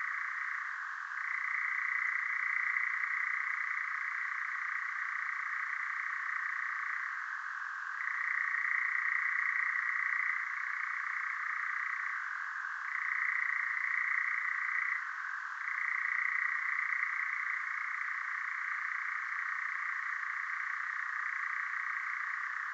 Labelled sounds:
European Nightjar (Caprimulgus europaeus)
- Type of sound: song